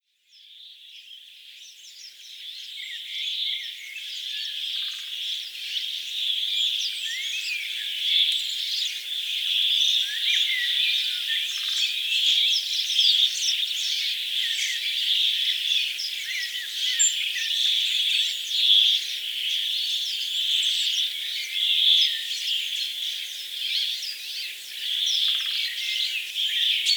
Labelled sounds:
Brambling (Fringilla montifringilla)
- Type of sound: song
- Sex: male, uncertain
- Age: adult
- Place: Edesche Heide, Ede, Netherlands
- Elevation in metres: 30
- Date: 2022-03-29 08:21
- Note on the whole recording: large flock of dozens of Bramblings singing together on their way north